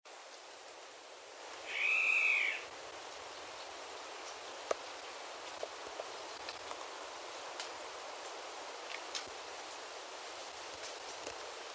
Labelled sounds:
Chestnut-sided Shrike-Vireo (Vireolanius melitophrys)
- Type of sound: call
- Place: Jilguero above Teotitlan del Valle, Oaxaca, Mexico
- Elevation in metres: 2350
- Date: 2007-02-28 11:20
- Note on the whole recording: Scold notes from a pair in response to playback of song. Female seems to be closest to mic. About 10-15m up in dry pine-oak forest